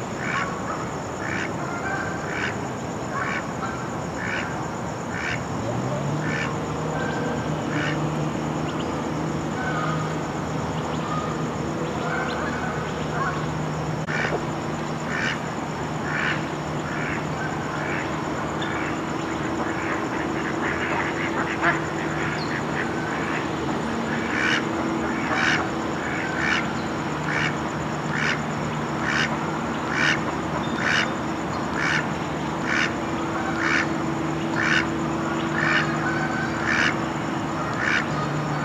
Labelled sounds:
Mallard (Anas platyrhynchos)
- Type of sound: call